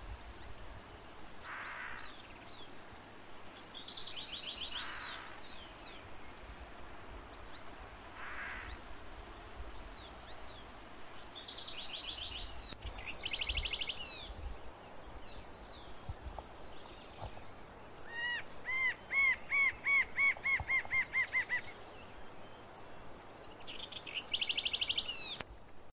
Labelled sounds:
Rufous-capped Antshrike (Thamnophilus ruficapillus)
- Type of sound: song